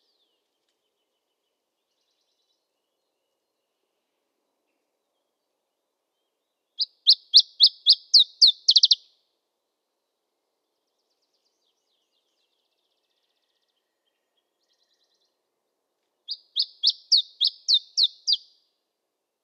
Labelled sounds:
Iberian Chiffchaff (Phylloscopus ibericus)
- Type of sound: song